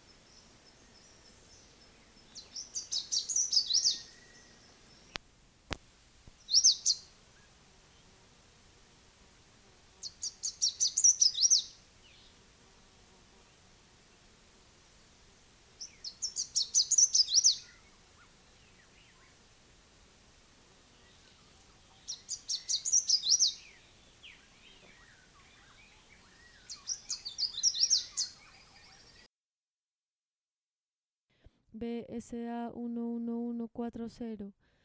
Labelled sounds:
Chestnut-capped Warbler (Basileuterus delattrii)
- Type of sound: song